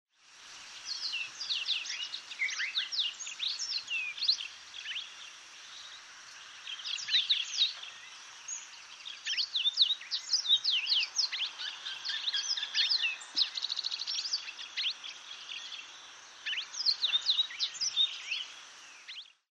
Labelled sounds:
Golden-breasted Bunting (Emberiza flaviventris)